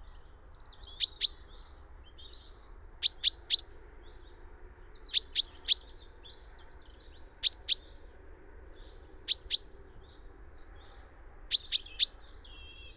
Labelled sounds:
Common Chaffinch (Fringilla coelebs)
- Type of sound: call